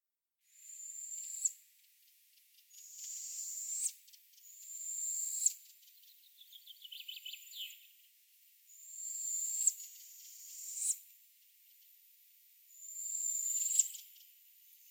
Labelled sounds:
Northern Hawk-Owl (Surnia ulula)
- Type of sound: begging call
- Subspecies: ulula
- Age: juvenile
- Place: Boden, Boden Municipality, Norrbottens län, Sweden
- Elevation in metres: 10
- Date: 2018-07-01 02:45
- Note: Due to sensitivity, approximate location is given